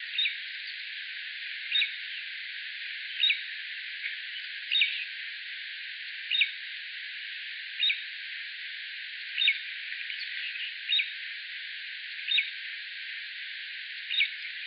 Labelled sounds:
Miombo Wren-Warbler (Calamonastes undosus)
- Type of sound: call
- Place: Babati, Manyara Region, Tanzania
- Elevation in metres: 1000
- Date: 2018-06-13 16:00
- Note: In the Bush. Calls resembling those of Indicator minor . XC547986 Thank you in advance for your advice. Bernard Id by James Bradley